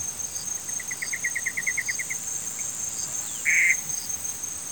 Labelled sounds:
Least Nighthawk (Chordeiles pusillus)
- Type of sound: call, flight call, nocturnal flight call, song
- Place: Humaitá, Amazonas, Brazil
- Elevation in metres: 60
- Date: 2024-03-31 18:19